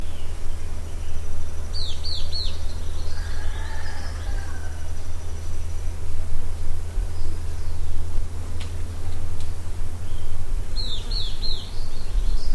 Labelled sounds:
Grey-breasted Flycatcher (Lathrotriccus griseipectus)
- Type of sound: song
- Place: Yunguilla, Azuay, Ecuador
- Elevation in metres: 1600
- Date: 2010-05-07 11:51
- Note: triplets sung here are less common, singles and doubles are more common in the database